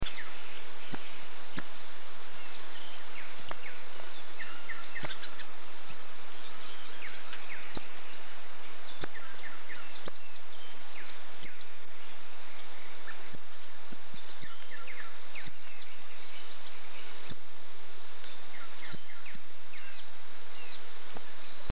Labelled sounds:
Turquoise Tanager (Tangara mexicana)
- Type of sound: call
- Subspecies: brasiliensis
- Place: Reserva Ecológica de Guapiaçu, RJ, Brazil
- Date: 2006-10-10 9:25